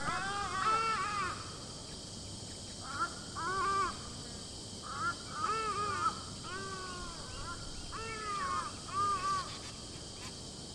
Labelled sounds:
Hadada Ibis (Bostrychia hagedash)
- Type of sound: song
- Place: Hwange, Matabeleland North, Zimbabwe
- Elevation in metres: 950
- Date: 2014-11-17 07:30